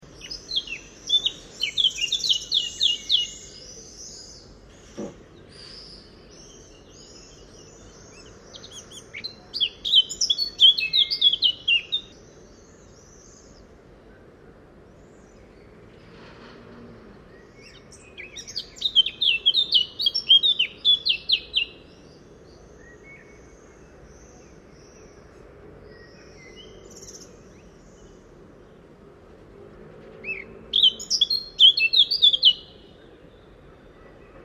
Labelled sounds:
Eurasian Blackcap (Sylvia atricapilla)
- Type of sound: song
- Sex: male
- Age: adult
- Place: Genoa (near Genova), Città Metropolitana di Genova, Liguria, Italy
- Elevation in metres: 140
- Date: 2023-05-28 21:00